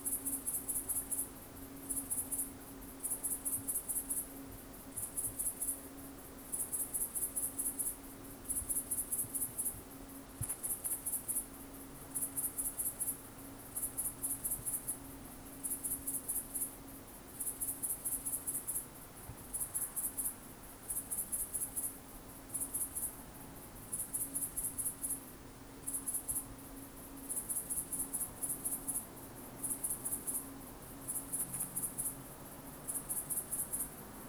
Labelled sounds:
Great Green Bush-cricket (Tettigonia viridissima)
- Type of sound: calling song
- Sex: male
- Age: adult
- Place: Camping Oldendorf, Germany
- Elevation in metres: 60
- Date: 1993-08-28 23:00
- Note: 1m,temp.op 1,50m(niet in boom),opn.n.10>8,bijgel., 7,8°C, setting:8